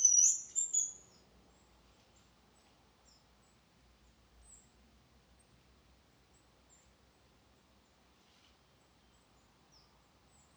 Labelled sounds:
Hazel Grouse (Tetrastes bonasia)